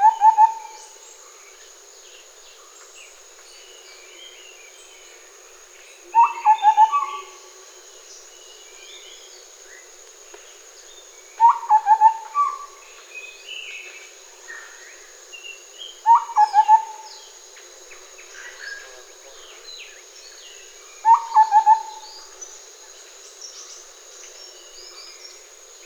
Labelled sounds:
Indian Scimitar Babbler (Pomatorhinus horsfieldii)
- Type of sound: call